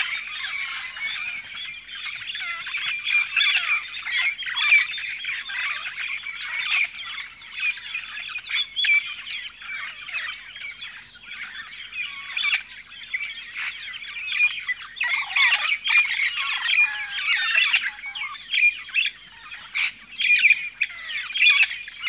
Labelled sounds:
Red-lored Amazon (Amazona autumnalis)
- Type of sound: call